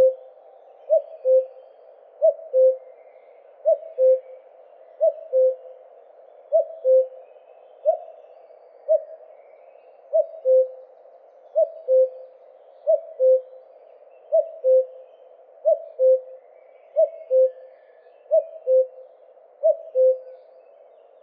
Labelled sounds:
Common Cuckoo (Cuculus canorus)
- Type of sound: song